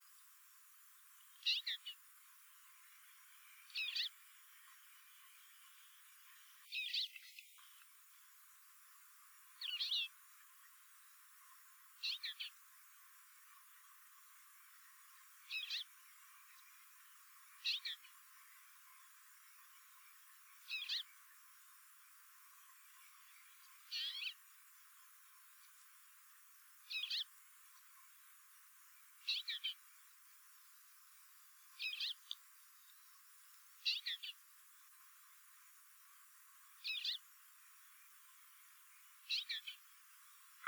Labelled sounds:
Twite (Linaria flavirostris)
- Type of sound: song
- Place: Rumbak, India
- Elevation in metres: 4000
- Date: 2014-07-04 17:00